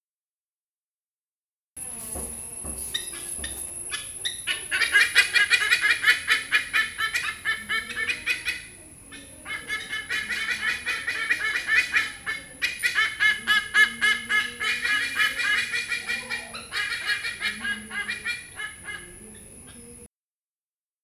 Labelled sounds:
White-bellied Sea Eagle (Haliaeetus leucogaster)
- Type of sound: flight call
- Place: Ezhimala, Kannur, Kerala, India
- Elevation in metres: 80
- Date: 2019-08-17 10:00